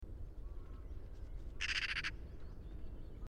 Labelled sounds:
Eurasian Magpie (Pica pica)
- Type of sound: call
- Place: Dune reserve near Castricum, Noord-Holland, Netherlands
- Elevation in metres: 0
- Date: 2009-04-17 10:32
- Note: Plane